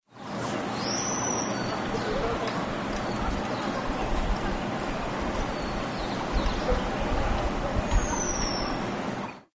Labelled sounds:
Taiwan Whistling Thrush (Myophonus insularis)
- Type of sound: call
- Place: National Taiwan University, Taipei City, Taiwan
- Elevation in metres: 20
- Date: 2012-04-02 12:50